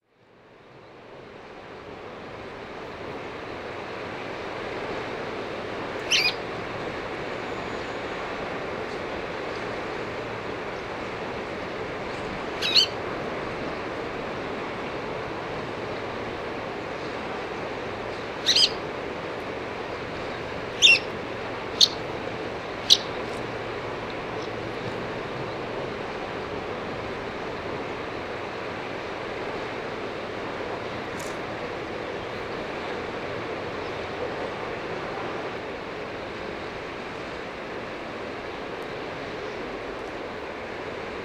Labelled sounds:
Eurasian Crag Martin (Ptyonoprogne rupestris)
- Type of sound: call
- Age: adult
- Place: Villanuova sul Clisi, Provincia di Brescia, Lombardia, Italy
- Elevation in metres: 220
- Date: 2020-03-04 14:41
- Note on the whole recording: Individual perched on a cornice of a building. Background noise comes from the river